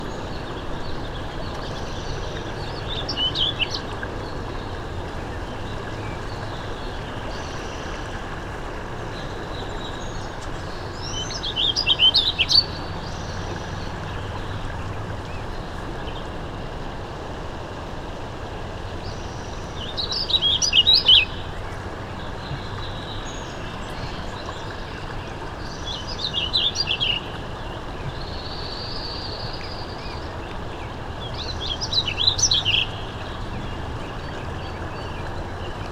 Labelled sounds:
Warbling Vireo (Vireo gilvus)
- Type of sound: highway noise, streamside noise
- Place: Crystal Peak Park, Truckee River, Washoe County, Nevada, United States
- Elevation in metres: 1500
- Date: 2021-06-26 08:30
- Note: Recording is normalized. Bird singing 3-5 meters in a cottonwood tree, riparian zone with cottonwood, aspen, willow, and shrubs